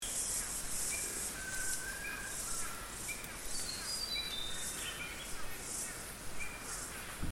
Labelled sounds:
Red-tailed Bristlebill (Bleda syndactylus)
- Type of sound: call, song
- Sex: male
- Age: adult
- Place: Mbam et Djerem National Park second camp near the saline, Djerem, Adamawa, Cameroon
- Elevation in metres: 800
- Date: 2019-03-05 15:30
- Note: Same male as XC504536, but four minutes later